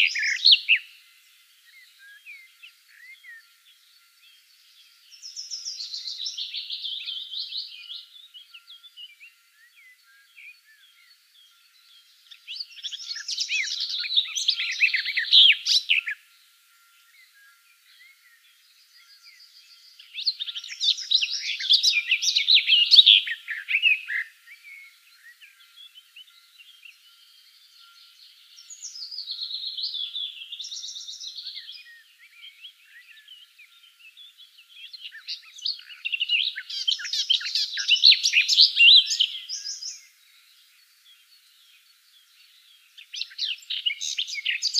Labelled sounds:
Garden Warbler (Sylvia borin)
- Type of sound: song